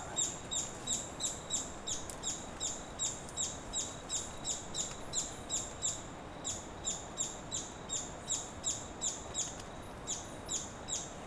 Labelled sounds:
Streak-capped Treehunter (Thripadectes virgaticeps)
- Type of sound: song